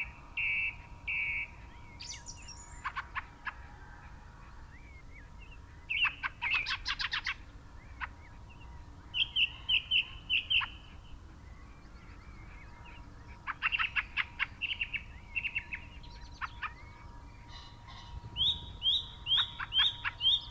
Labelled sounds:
Fieldfare (Turdus pilaris)